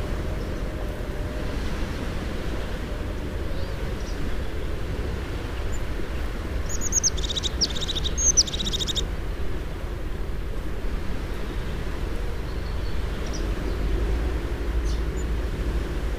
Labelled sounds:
European Crested Tit (Lophophanes cristatus)